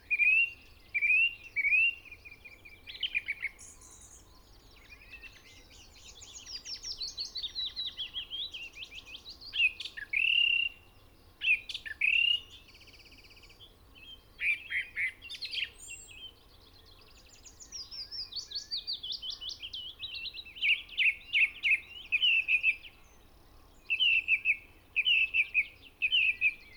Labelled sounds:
Song Thrush (Turdus philomelos)
- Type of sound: song